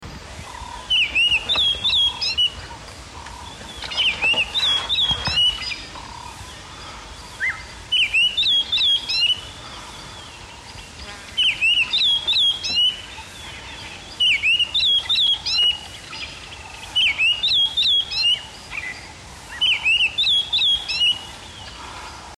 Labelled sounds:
White-browed Scrub Robin (Cercotrichas leucophrys)
- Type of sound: song
- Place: Mahonie Loop Drive, Kruger National Park, Limpopo, South Africa
- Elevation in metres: 566
- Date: 2003-10-14